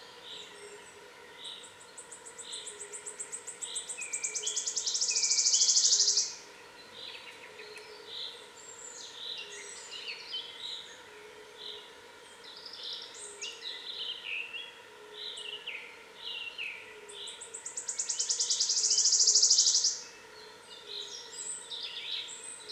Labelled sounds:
Wood Warbler (Phylloscopus sibilatrix)
- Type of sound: song